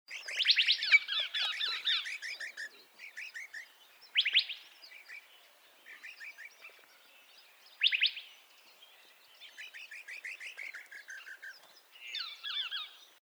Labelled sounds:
Cassin's Kingbird (Tyrannus vociferans)
- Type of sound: call
- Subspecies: vociferans
- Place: Portal, Arizona, United States
- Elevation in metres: 1400
- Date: 2009-05-23 06:15
- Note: includes an excited 'whirr' call, e.g., the series after 0:09